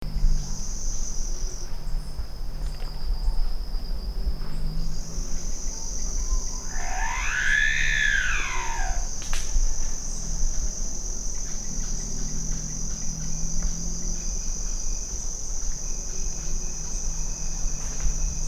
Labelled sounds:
Wattled Guan (Aburria aburri)
- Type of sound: song
- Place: Distrito Metropolitano de Quito, Pichincha, Parroquia Nanegalito, Nueva Granada, Hacienda Los Yumbos, Ecuador
- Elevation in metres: 1600
- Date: 2021-10-17 16:03